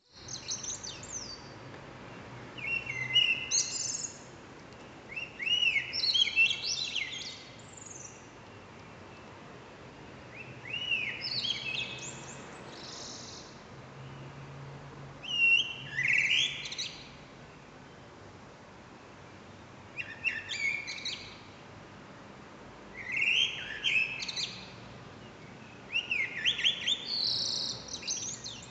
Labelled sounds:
Great Thrush (Turdus fuscater)
- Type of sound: song
- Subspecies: gigas
- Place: Bogotá, Fontibón, Barrio Villa Carmenza, Colombia
- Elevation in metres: 2500
- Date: 2016-01-23 05:30